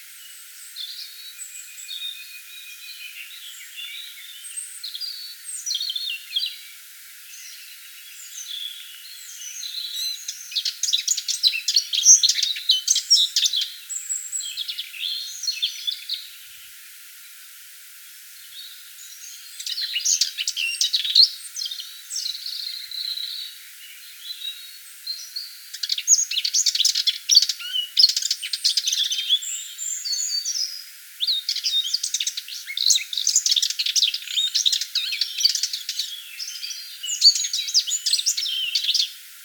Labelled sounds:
Eastern Subalpine Warbler (Curruca cantillans)
- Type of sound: song